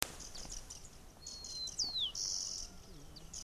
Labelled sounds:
Rufous-collared Sparrow (Zonotrichia capensis)
- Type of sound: song
- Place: RNA El Dorado, Sierra de Santa Marta, Magdalena, Colombia
- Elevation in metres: 1800